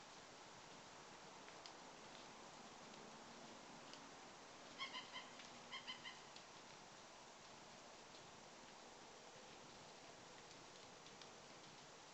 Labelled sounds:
Common Moorhen (Gallinula chloropus)
- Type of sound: call, nocturnal flight call
- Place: Son, Son en Breugel, Noord-Brabant, Netherlands
- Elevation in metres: 20
- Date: 2023-04-28 00:30